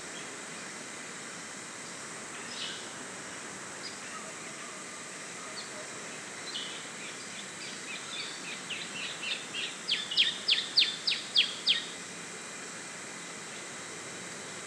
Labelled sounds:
Brown-backed Honeyeater (Ramsayornis modestus)
- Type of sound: song